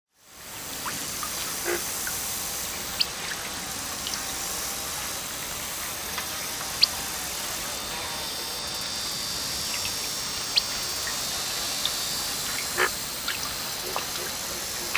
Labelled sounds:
Willow Flycatcher (Empidonax traillii)
- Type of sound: call, song
- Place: River Lakes Conservation Area near Viera, Brevard Co, Florida, United States
- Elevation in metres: 0
- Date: 2016-09-10 09:54
- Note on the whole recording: many "whit" calls and "RITZbew" once, distant bird along river